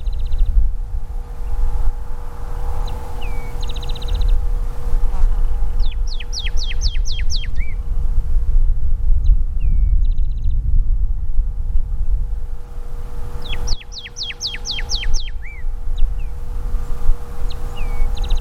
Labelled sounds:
Pyrrhuloxia (Cardinalis sinuatus)
- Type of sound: song